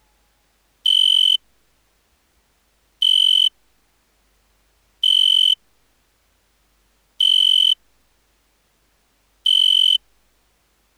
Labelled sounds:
Tree Cricket (Oecanthus pellucens)
- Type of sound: calling song